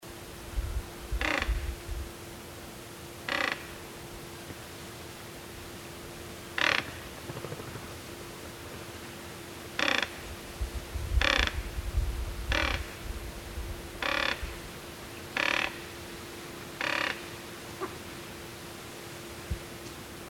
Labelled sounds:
Plate-billed Mountain Toucan (Andigena laminirostris)
- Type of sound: call
- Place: Pichincha: Tandayapa ridge 3 km SSW Tandayapa, Ecuador
- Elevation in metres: 2300
- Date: 2006-10-10 16:10